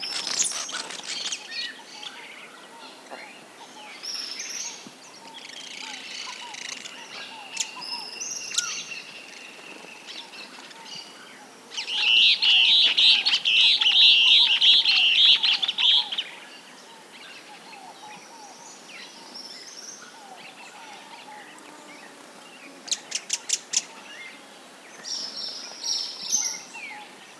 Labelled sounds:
Minas Gerais Tyrannulet (Phylloscartes roquettei)
- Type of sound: call
- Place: Corrego dos Ovos, 16 km ESE of Pirapora, MG, Brazil
- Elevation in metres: 500
- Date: 2009-08-14 06:53
- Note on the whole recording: Calls from two birds